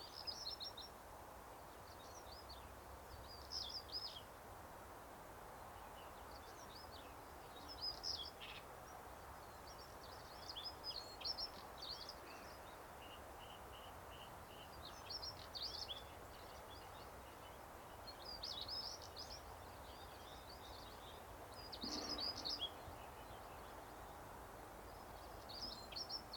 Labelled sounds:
European Stonechat (Saxicola rubicola)
- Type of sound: song